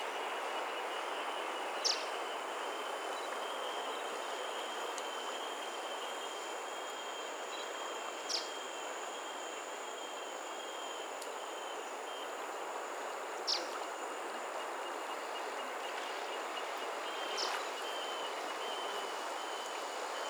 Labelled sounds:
White-banded Swallow (Atticora fasciata)
- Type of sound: flight call
- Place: Iturralde, Departamento de La Paz, Bolivia
- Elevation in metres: 360
- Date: 2017-11-10 13:30